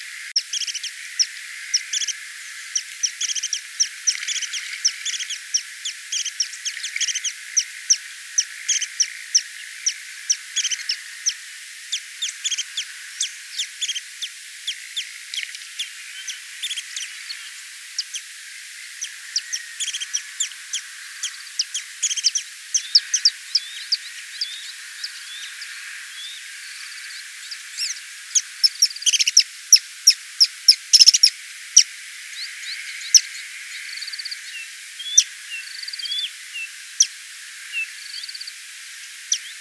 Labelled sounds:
Malachite Kingfisher (Corythornis cristatus)
- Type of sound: song
- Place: Kilombero river (sailing on the river), near Ifakara bridge, Ulanga, Morogoro Region, Tanzania
- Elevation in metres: 245
- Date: 2019-06-30 08:04